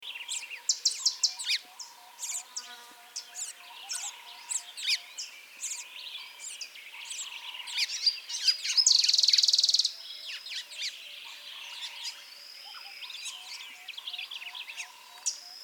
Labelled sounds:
White-bellied Sunbird (Cinnyris talatala)
- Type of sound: call, song
- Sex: male
- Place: Mkhuze Game Reserve, Kwazulu-Natal, South Africa
- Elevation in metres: 120
- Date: 2019-11-06 07:08